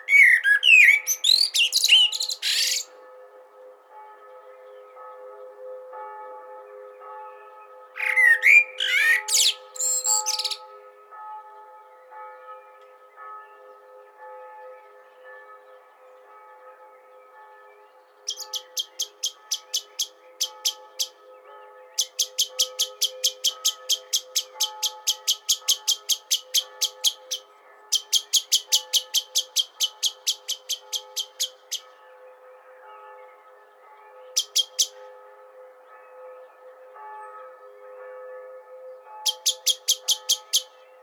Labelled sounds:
Common Blackbird (Turdus merula)